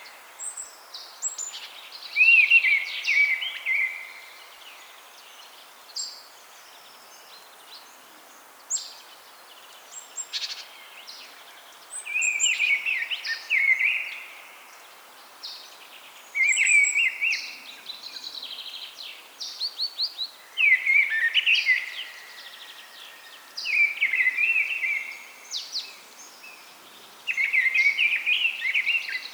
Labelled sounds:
Mistle Thrush (Turdus viscivorus)
- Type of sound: song